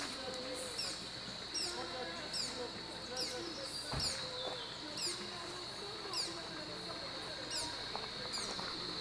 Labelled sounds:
Naked-faced Barbet (Gymnobucco calvus)
- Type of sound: song
- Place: Gari Gombo private road in forest consession, Cameroon
- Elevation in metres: 650
- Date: 2020-02-17 16:00